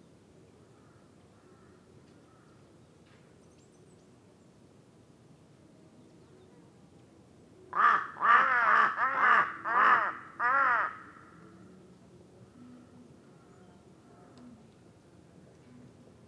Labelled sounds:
Large-billed Crow (Corvus macrorhynchos)
- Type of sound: call